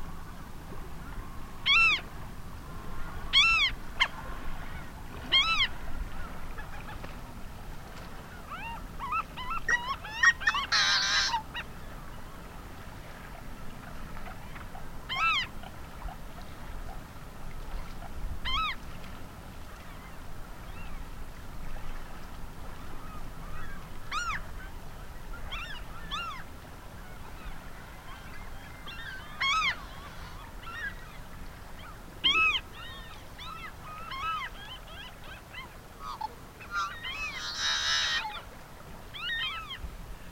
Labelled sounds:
Franklin's Gull (Leucophaeus pipixcan)
- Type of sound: call